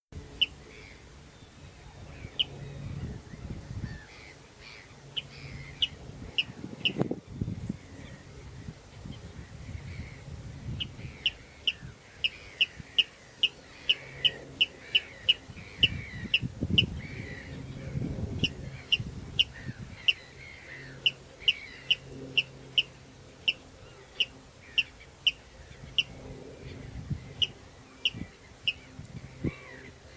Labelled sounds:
Water Rail (Rallus aquaticus)
- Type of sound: song
- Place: de Groene Jonker, Netherlands
- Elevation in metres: -10
- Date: 2012-06-02 12:00